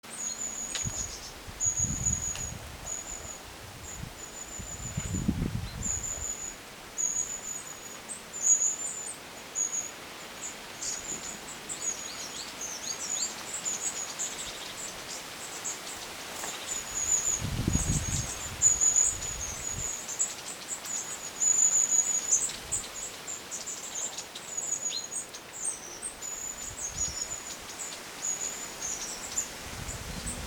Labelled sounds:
Long-tailed Tit (Aegithalos caudatus)
- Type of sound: call
- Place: Kharabalinskiy rayon, Astrakhanskaya oblast', Russian Federation
- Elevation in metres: -20
- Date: 2016-10-15 06:30